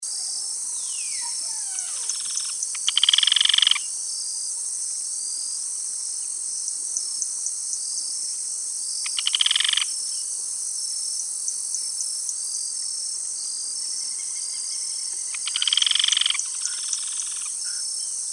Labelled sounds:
Yellow-chinned Spinetail (Certhiaxis cinnamomeus)
- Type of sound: song
- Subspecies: russeolus
- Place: Boa Nova, BA - wet forest, Brazil
- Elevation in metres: 825
- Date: 2002-07-23 16:34
- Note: Marsh along track to humid forest